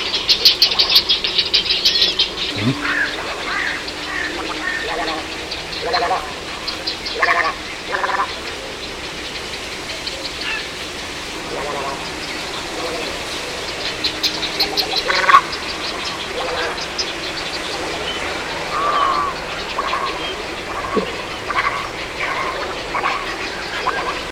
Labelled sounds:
Little Egret (Egretta garzetta)
- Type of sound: call